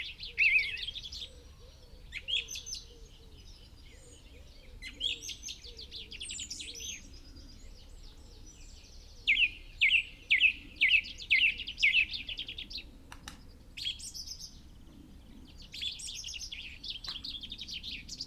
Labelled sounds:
Song Thrush (Turdus philomelos)
- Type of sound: song